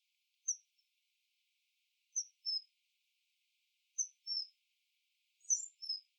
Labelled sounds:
Common Kingfisher (Alcedo atthis)
- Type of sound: call, flight call
- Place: Arrondissement de Verdun (near Charny-sur-Meuse), Meuse, Grand Est, France
- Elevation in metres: 190
- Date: 2022-11-13 10:00
- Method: in the hand